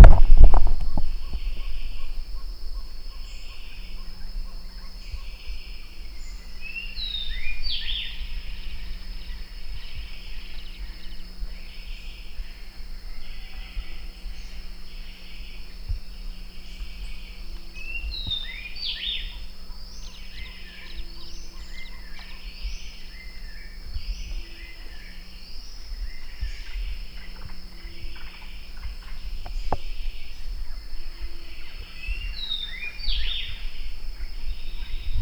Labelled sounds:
Spot-breasted Wren (Pheugopedius maculipectus)
- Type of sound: song
- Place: Chan Chich lodge, Belize
- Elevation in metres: 140
- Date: 2019-03-06 06:10